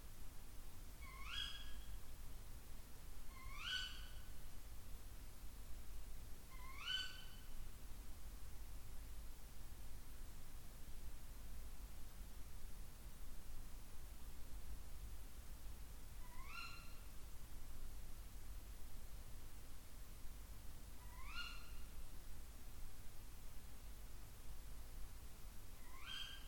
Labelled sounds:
Tawny Owl (Strix aluco)
- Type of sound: call